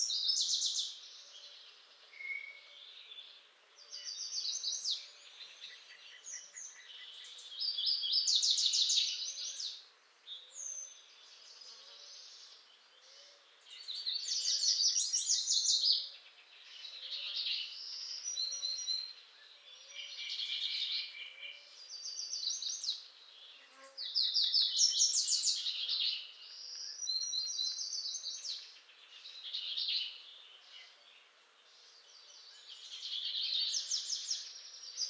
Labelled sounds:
American Yellow Warbler (Setophaga aestiva)